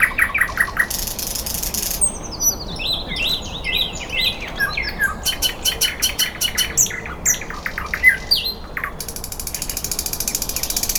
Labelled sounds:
Thrush Nightingale (Luscinia luscinia)
- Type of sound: song